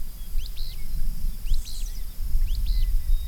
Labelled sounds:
Pale-breasted Spinetail (Synallaxis albescens)
- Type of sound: song
- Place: Parque Nacional Serra da Canastra, São Roque de Minas, MG, Brazil
- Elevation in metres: 1100
- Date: 2017-01-11 05:00